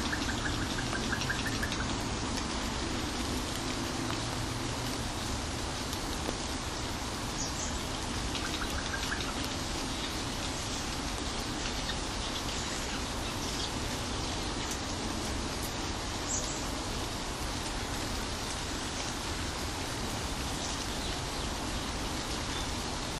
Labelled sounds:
Steller's Jay (Cyanocitta stelleri)